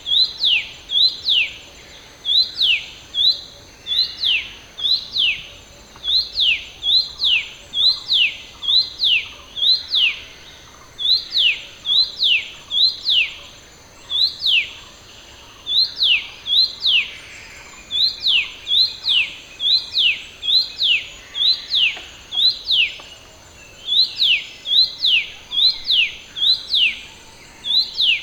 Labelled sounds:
Buff-breasted Babbler (Pellorneum tickelli)
- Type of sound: song